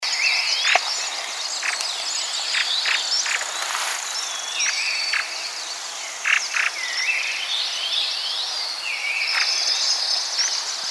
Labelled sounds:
Brown Parrotbill (Cholornis unicolor)
- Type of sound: call
- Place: Wawu Shan (summit), Sichuan, China
- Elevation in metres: 2700
- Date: 2006-05-04 07:30